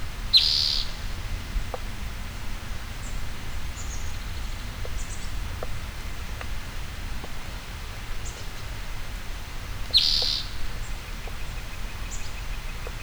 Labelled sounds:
Spotted Towhee (Pipilo maculatus)
- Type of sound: song
- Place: Los Gatos, Santa Clara County, California, United States
- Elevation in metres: 360
- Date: 2020-03-21 09:00